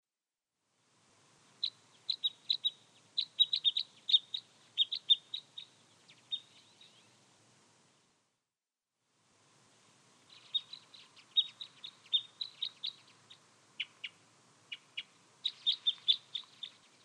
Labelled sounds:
Parrot Crossbill (Loxia pytyopsittacus)
- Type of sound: excitement call, flight call
- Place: Sillboängarna, Östervåla area, Uppland, Sweden
- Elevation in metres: 60
- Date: 2013-03-09 14:15
- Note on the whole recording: Two male crossbills sitting distantly in tree tops were lured in with Pygmy Owl sounds, and turned out to be a Parrot Crossbill together with a type C Common Crossbill. Both are calling on this recording. The Common only used flight calls; the Parrot was more vocal and also used many excitement calls -- also see XC124563, with the same birds